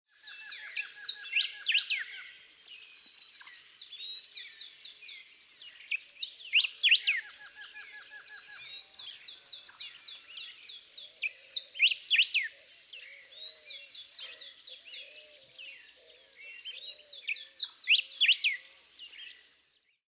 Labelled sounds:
Golden-billed Saltator (Saltator aurantiirostris)
- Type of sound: song
- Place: North-east of La Para, Mar Chiquita, Córdoba, Argentina
- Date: 2013-10-29 06:00